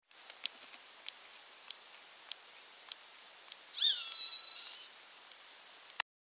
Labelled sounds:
Roadside Hawk (Rupornis magnirostris)
- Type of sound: song
- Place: Belo Oriente, Minas Gerais, Brazil
- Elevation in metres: 260
- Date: 2014-01-11 15:00